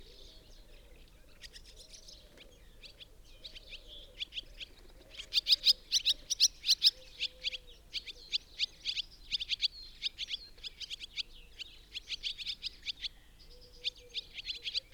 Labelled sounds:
Barn Swallow (Hirundo rustica)
- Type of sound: call, flight call, song
- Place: Ryedale District (near Helperthorpe), North Yorkshire, England, United Kingdom
- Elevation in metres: 80
- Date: 2014-07-14 06:53
- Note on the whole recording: Barn swallow songs and calls ... not filtered ... parabolic